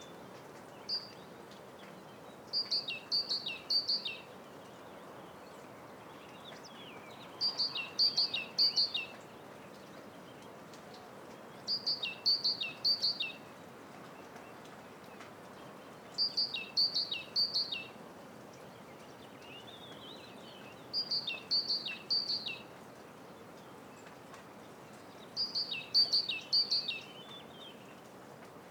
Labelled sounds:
Great Tit (Parus major)
- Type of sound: song